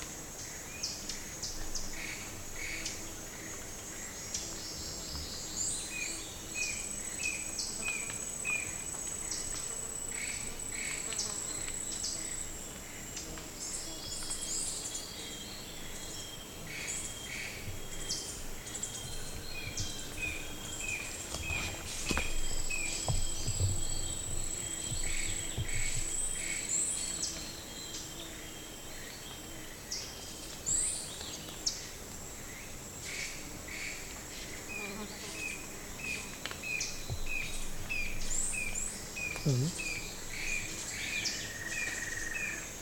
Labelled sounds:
Yellow-throated Antwren (Myrmotherula ambigua)